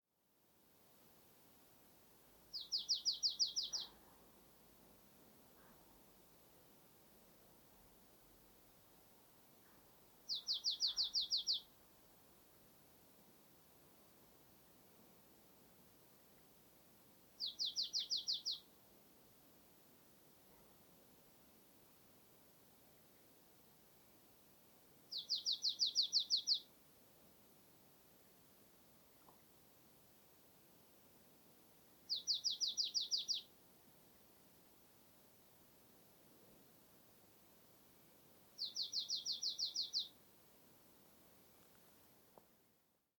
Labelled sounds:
Marsh Tit (Poecile palustris)
- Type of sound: song
- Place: Oppheim, Voss, Vestland, Norway
- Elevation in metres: 340
- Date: 2021-04-15 15:00